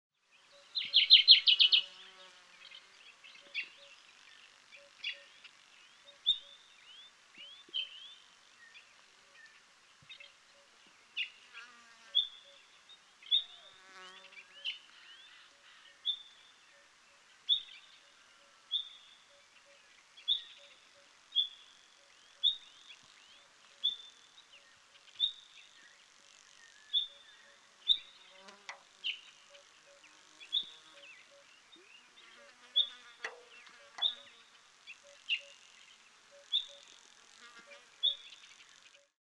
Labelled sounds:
Yellow-throated Bush Sparrow (Gymnoris superciliaris)